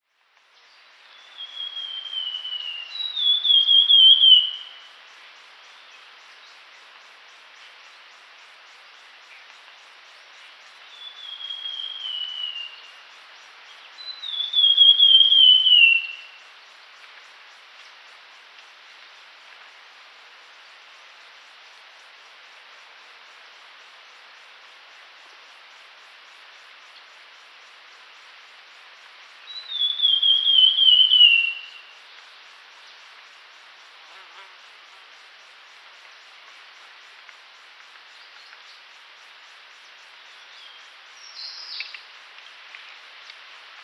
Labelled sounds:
Grey Sibia (Heterophasia gracilis)
- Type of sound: song
- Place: Mount Victoria, Myanmar
- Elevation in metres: 2400
- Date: 2019-11-20 08:49